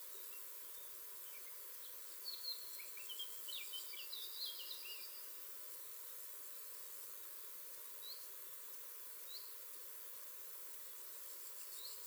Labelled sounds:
Eurasian Blackcap (Sylvia atricapilla)
- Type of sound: song